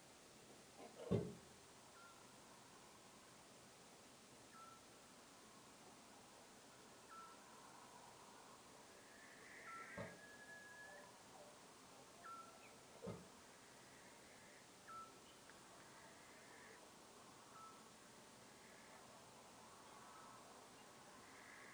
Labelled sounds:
Western Barn Owl (Tyto alba)
- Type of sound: call